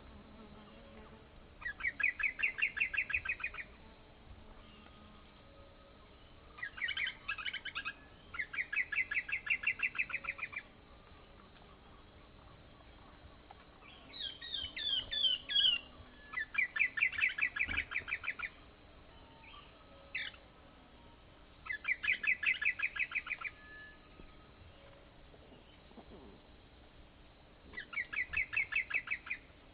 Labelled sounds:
Dusky Antbird (Cercomacroides tyrannina)